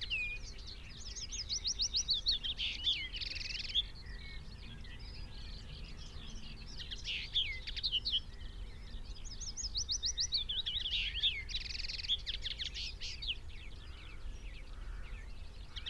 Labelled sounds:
Willow Warbler (Phylloscopus trochilus)
- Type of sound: song